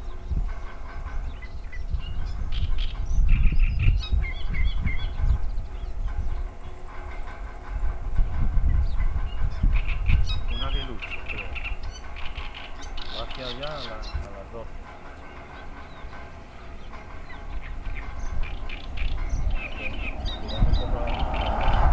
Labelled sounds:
Great Reed Warbler (Acrocephalus arundinaceus)
- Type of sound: song